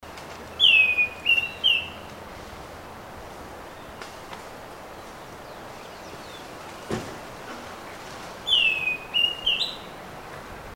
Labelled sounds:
Greenish Schiffornis (Schiffornis virescens)
- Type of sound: song
- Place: Itatiaia National Park, RJ, Brazil
- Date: 2008-10-20 12:00